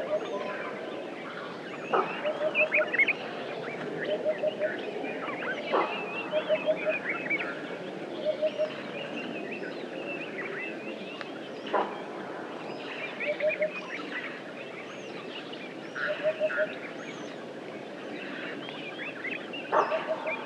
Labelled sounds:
African Hoopoe (Upupa africana)
- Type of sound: song